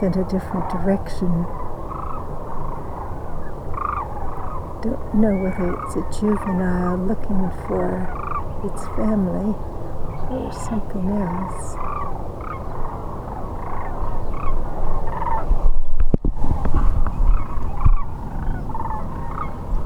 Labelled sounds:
Sandhill Crane (Antigone canadensis)
- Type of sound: call